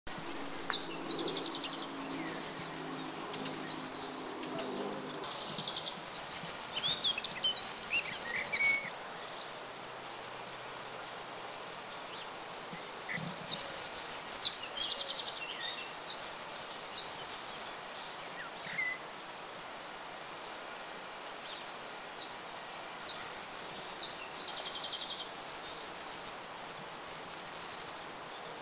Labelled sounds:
Eurasian Wren (Troglodytes troglodytes)
- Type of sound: song
- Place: Viersel, Antwerp, Flanders, Belgium
- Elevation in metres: 10
- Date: 2010-05-15 08:00